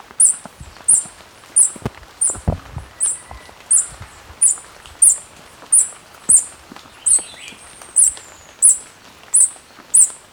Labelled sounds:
Common Bush Tanager (Chlorospingus flavopectus)
- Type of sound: song